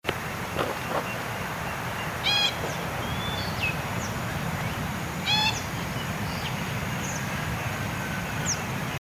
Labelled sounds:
Least Grebe (Tachybaptus dominicus)
- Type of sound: call
- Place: Ayampe River Delta, Manabí, Ecuador
- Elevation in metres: 0
- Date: 2017-12-05 17:00
- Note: Wetlands, about 20ft away